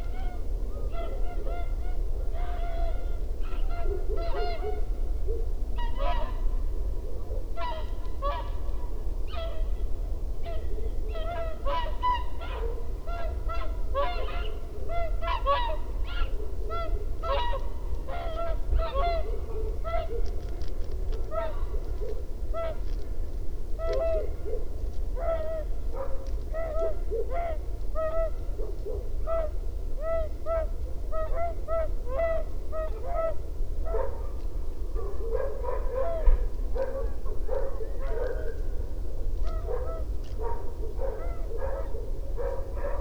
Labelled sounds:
Whooper Swan (Cygnus cygnus)
- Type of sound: call